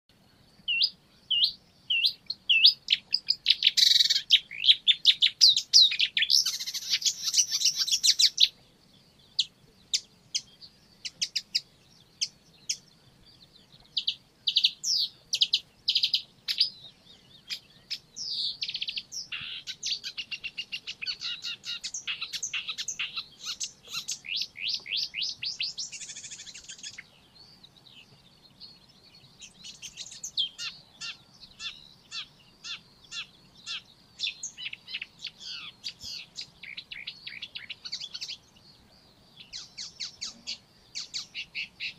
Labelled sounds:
Marsh Warbler (Acrocephalus palustris)
- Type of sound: song
- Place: Dahme-Spreewald (near Heidesee), Brandenburg, Germany
- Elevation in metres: 40
- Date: 2018-05-30 04:32